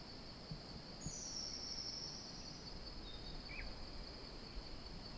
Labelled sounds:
Melanesian Thicketbird (Cincloramphus whitneyi)
- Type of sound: song
- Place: Espiritu Santo (near Nokowula), Sanma Province, Vanuatu
- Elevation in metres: 1300
- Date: 2021-08-30 11:41
- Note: Unusual downslured song